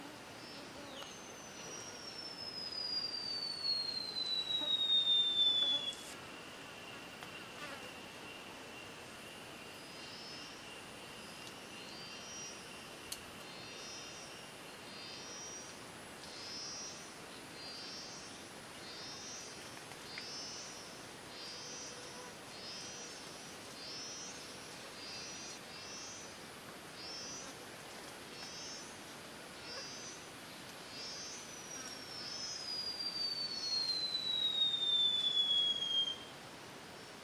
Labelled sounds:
Sharpbill (Oxyruncus cristatus)
- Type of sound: song
- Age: adult
- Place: Fazenda São Miguel, Itajá, Goiás, Brazil
- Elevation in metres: 550
- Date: 2023-10-21 14:05
- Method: in the hand